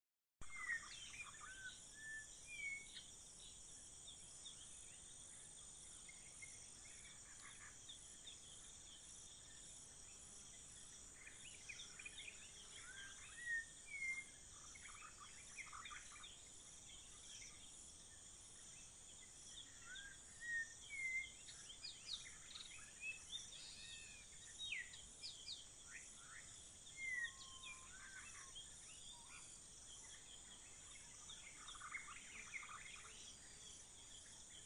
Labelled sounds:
White-tailed Alethe (Alethe diademata)
- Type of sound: song
- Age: adult
- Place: Zortarpa, Yarmein, Nimba, Liberia
- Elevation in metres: 500
- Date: 2021-10-06 16:30